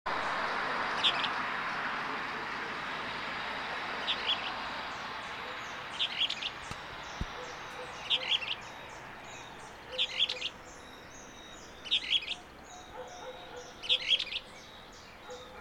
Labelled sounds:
Large Elaenia (Elaenia spectabilis)
- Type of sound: call, dawn song
- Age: adult
- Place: Foz do Iguaçu, Foz do Iguaçu, Paraná, Brazil
- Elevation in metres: 180
- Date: 2020-09-25 05:47